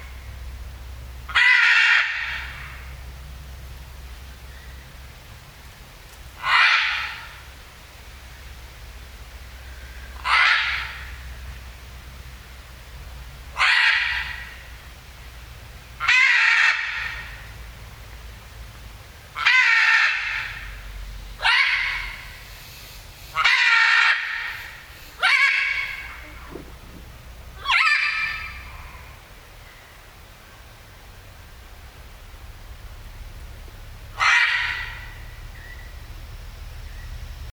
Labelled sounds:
Red-and-green Macaw (Ara chloropterus)
- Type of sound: call